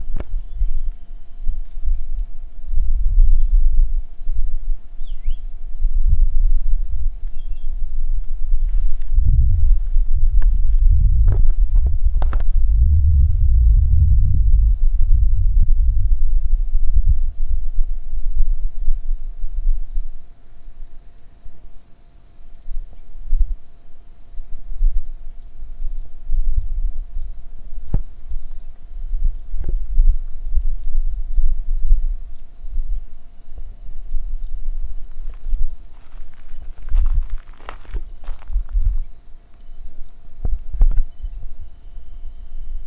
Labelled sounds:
Golden-breasted Fruiteater (Pipreola aureopectus)
- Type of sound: song
- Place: Bosque Guayabito, Amalfi, Antioquia, Colombia
- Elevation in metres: 1800
- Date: 2017-04-05 17:15
- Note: Two song bouts